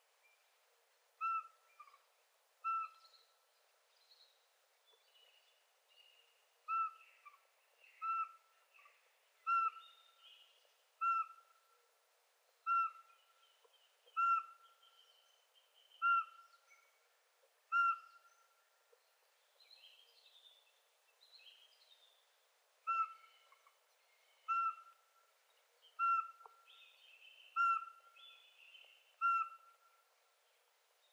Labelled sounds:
Eurasian Pygmy Owl (Glaucidium passerinum)
- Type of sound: song